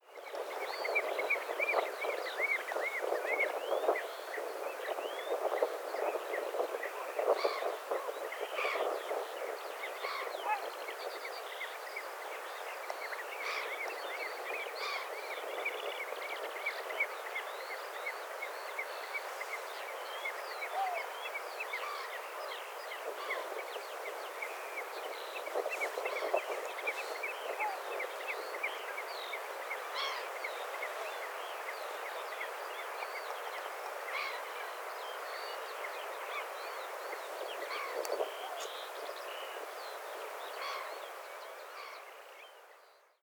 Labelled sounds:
Common Ringed Plover (Charadrius hiaticula)
- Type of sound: song
- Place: Puise, Ridala Parish, Lääne maakond, Estonia
- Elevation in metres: 0
- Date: 2017-04-08 10:34